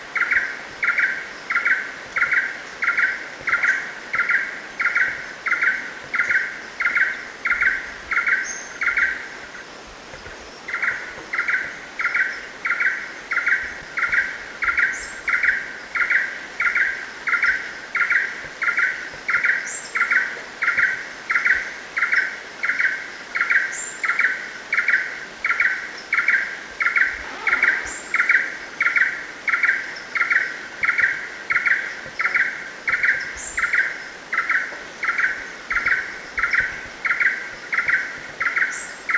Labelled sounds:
Blue-eared Barbet (Psilopogon duvaucelii)
- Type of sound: call